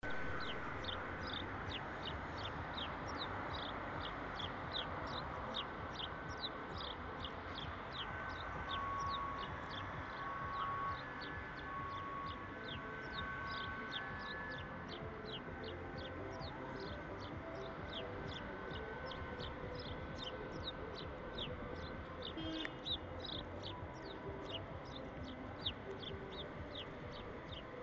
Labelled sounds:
House Sparrow (Passer domesticus)
- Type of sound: song
- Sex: male
- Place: Cheboksary, gorod Cheboksary, Chuvashia, Russian Federation
- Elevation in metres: 120
- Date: 2013-04-18 10:00
- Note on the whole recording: Dancing around the female